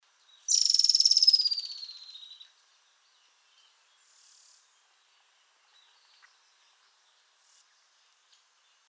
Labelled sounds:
White-striped Woodcreeper (Lepidocolaptes leucogaster)
- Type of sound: song
- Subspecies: umbrosus
- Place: Mesa El Campanero, Yécora, Sonora, Mexico
- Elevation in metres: 2100
- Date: 2018-07-28 08:11
- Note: one song